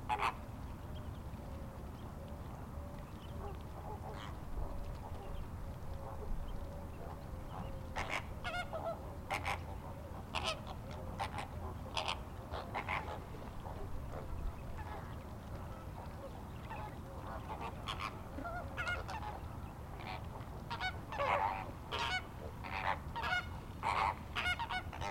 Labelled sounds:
Greater Flamingo (Phoenicopterus roseus)
- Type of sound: call